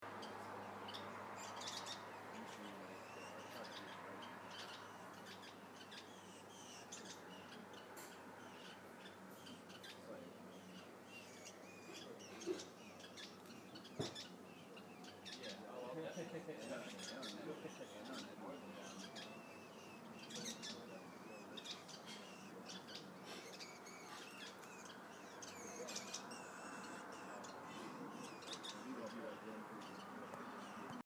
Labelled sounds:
Western Kingbird (Tyrannus verticalis)
- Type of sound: call
- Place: Yerington, Lyon County, Nevada, United States
- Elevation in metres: 1300
- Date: 2015-07-20 19:30